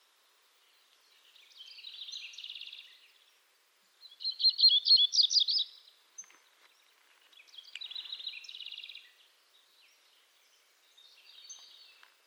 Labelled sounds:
Audubon's Warbler (Setophaga auduboni)
- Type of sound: song